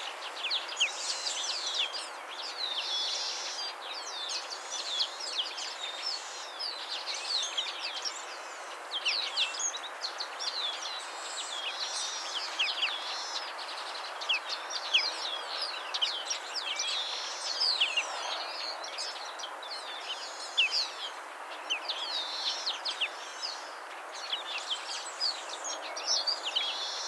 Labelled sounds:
Lesser Yellowlegs (Tringa flavipes)